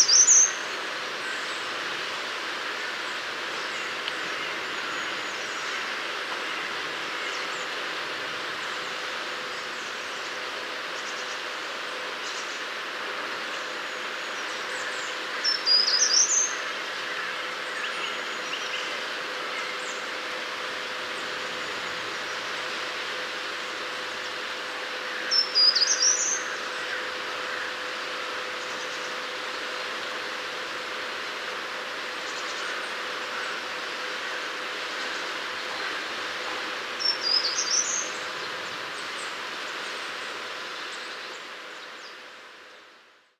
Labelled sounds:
Short-toed Treecreeper (Certhia brachydactyla)
- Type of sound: song